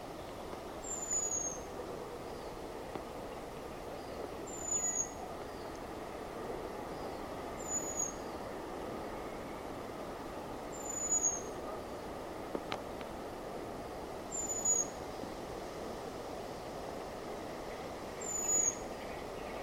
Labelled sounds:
Madagascar Magpie-Robin (Copsychus albospecularis)
- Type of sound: call
- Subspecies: pica
- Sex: male
- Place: Berenty Private Reserve, Madagascar
- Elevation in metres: 30
- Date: 2016-11-16 11:00
- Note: The typical contact call of this species, sounds very similar in nominate race as well